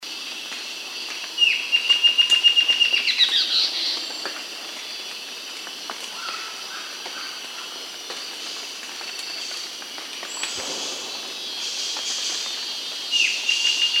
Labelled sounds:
Spix's Warbling Antbird (Hypocnemis striata)
- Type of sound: song
- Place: Cristalino Jungle Lodge, MT, Brazil
- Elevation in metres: 260
- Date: 2000-09-15 06:33